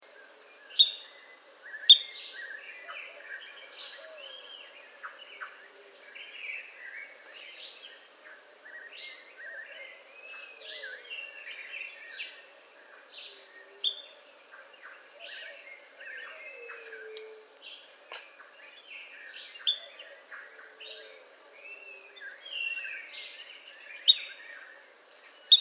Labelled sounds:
Streak-backed Oriole (Icterus pustulatus)
- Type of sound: call, song, day song
- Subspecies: microstictus
- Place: Arroyo La Aduana, Álamos, Sonora, Mexico
- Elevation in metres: 600
- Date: 2019-07-23 07:55